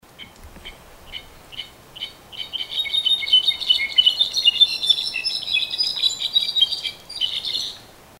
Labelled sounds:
Brown-backed Solitaire (Myadestes occidentalis)
- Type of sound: song
- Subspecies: oberholseri
- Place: Finca El Pilar, San Cristobal El Bajo, Sacatepequez, Guatemala
- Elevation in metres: 1700
- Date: 2013-03-04 08:30
- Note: Second bird singing from the canopy of pine-oak woodland